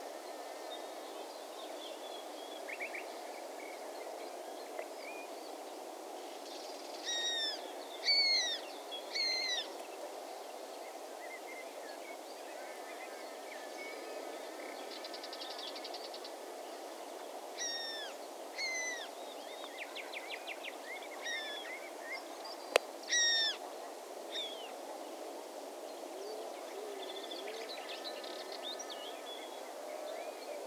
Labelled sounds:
Montagu's Harrier (Circus pygargus)
- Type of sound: call